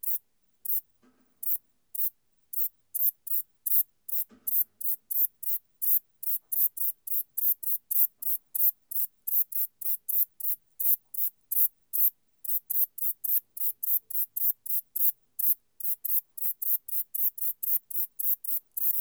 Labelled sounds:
Ephippiger diurnus
- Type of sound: calling song